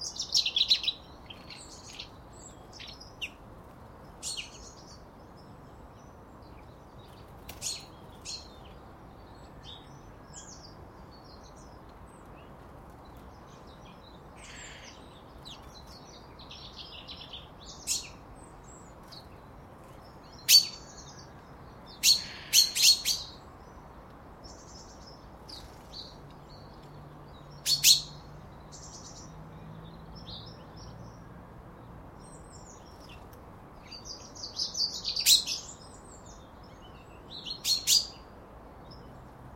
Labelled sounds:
Common Chaffinch (Fringilla coelebs)